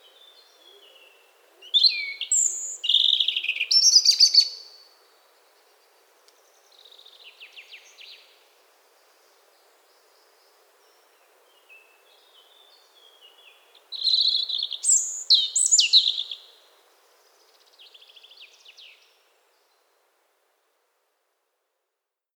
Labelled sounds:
European Robin (Erithacus rubecula)
- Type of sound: song